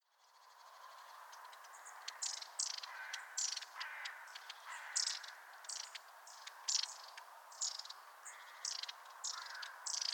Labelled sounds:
Long-tailed Tit (Aegithalos caudatus)
- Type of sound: call, flight call
- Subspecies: caudatus
- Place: Sandemar, Sweden
- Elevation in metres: 10
- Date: 2021-01-24 09:00
- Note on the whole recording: Large group of 22 birds feeding in Oak